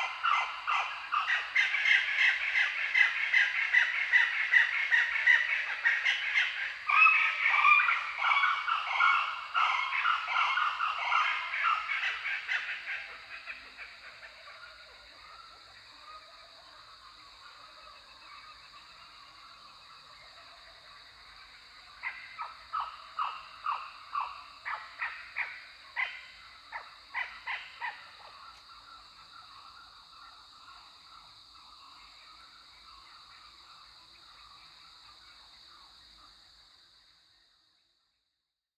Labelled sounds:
Blue-winged Kookaburra (Dacelo leachii)
- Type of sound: song